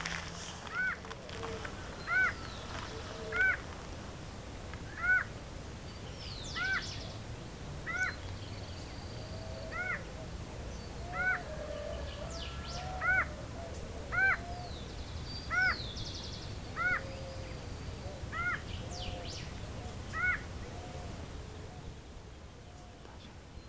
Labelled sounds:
Variable Antshrike (Thamnophilus caerulescens)
- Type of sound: call
- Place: Mina Clavero, Córdoba, Argentina
- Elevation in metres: 900
- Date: 2021-10-10 08:26
- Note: Área rural con parches de monte de Acacia caven, Prosopis spp y Geoffroea decorticans Rural area with forest patches of Acacia caven, Prosopis spp and Geoffroea decorticans Campo la Gloria - 2km al O del Arroyo los Sauces